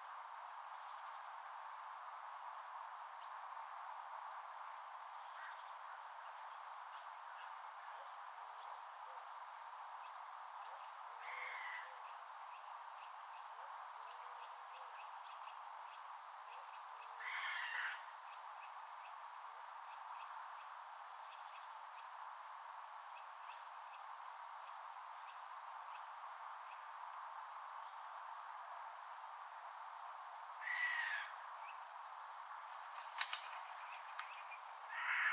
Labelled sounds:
Eurasian Jay (Garrulus glandarius)
- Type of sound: call